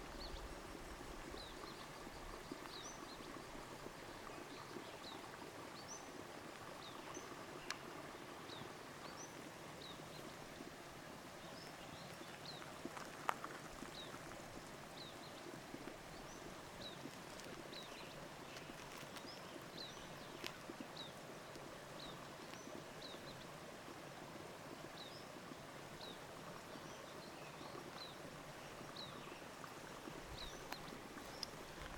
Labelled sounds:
American Dusky Flycatcher (Empidonax oberholseri)